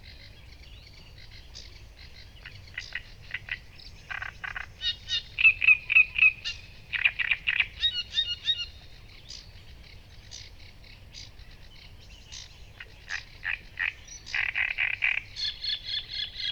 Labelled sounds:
Great Reed Warbler (Acrocephalus arundinaceus)
- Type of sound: song